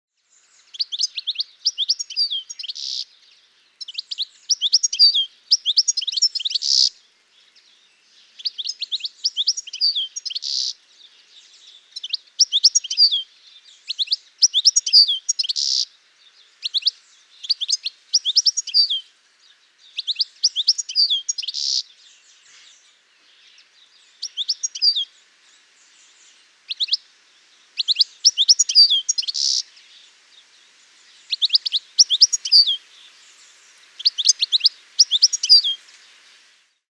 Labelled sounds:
European Goldfinch (Carduelis carduelis)
- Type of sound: song
- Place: Arcos, Estremoz, Évora, Portugal
- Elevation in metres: 420
- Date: 2018-05-04 07:30